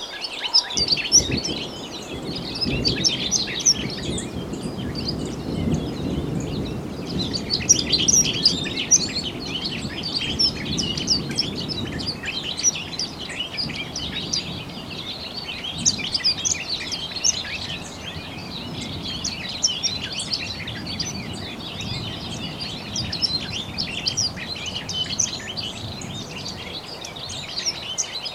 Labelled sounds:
Rustic Bunting (Emberiza rustica)
- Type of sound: song